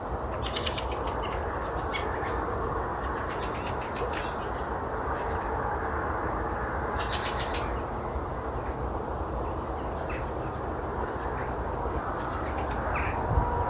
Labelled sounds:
Fieldfare (Turdus pilaris)
- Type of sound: call
- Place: Hagenbroek, Lier, Flanders, Belgium
- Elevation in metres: 10
- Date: 2021-11-05